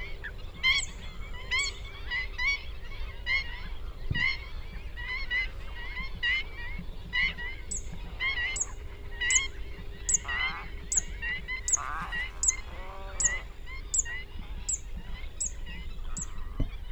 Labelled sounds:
Black-winged Stilt (Himantopus himantopus)
- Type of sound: flight call
- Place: Mas d'Agon, Camargue, France
- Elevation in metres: 0
- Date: 2023-07-10 09:00
- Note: Group